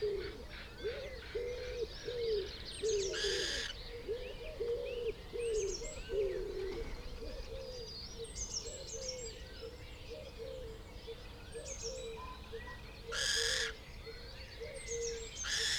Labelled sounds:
Little Owl (Athene noctua)
- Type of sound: call